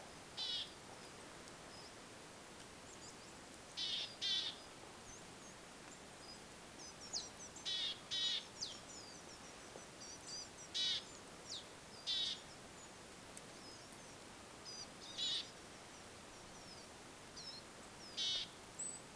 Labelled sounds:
Willow Tit (Poecile montanus)
- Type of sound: alarm call
- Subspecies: borealis
- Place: Miskolc, Miskolci, Borsod-Abaúj-Zemplén, Hungary
- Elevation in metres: 750
- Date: 2012-01-27 11:00
- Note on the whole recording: Not modified. Edge of mature deciduous forest, but no exact location. Possibly other tit species, including Marsh Tit were also in the background